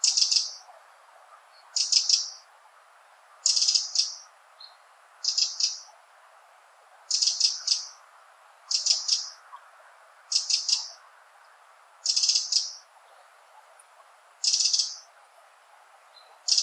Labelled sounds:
Eurasian Wren (Troglodytes troglodytes)
- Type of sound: call